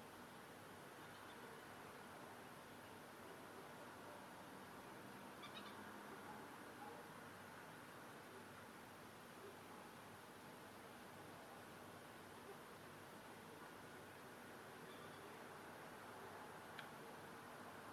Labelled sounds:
Common Moorhen (Gallinula chloropus)